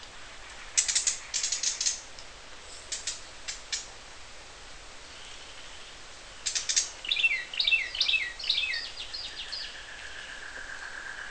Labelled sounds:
White-bellied Wren (Uropsila leucogastra)
- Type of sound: call
- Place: Coba, Quintana Roo, Mexico
- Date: 1998-11-16 09:00
- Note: ID certainty 100%. (Archiv. tape 70 side A track 21 seq. A)